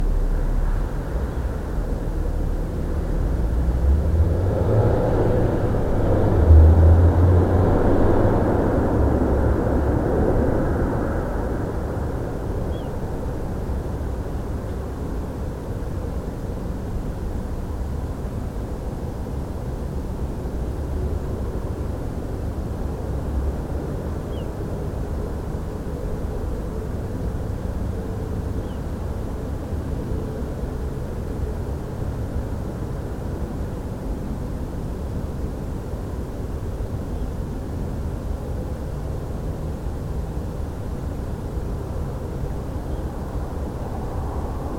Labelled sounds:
Little Ringed Plover (Charadrius dubius)
- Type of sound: nocturnal flight call
- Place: Ferrol (cerca de Narón), A Coruña, Galicia, Spain
- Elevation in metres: 10
- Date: 2021-08-25 06:00